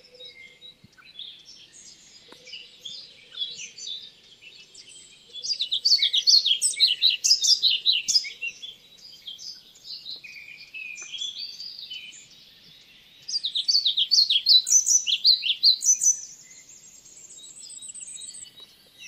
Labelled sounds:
European Pied Flycatcher (Ficedula hypoleuca)
- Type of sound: song